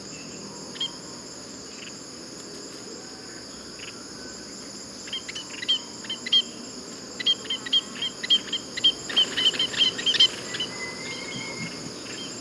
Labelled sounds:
Scaly-breasted Munia (Lonchura punctulata)
- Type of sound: call
- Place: Jiji Township, Taiwan
- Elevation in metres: 260
- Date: 2020-09-29 08:00